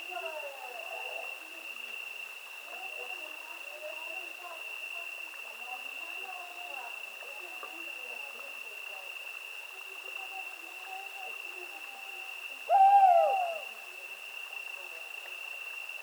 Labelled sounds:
Tawny Owl (Strix aluco)
- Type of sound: call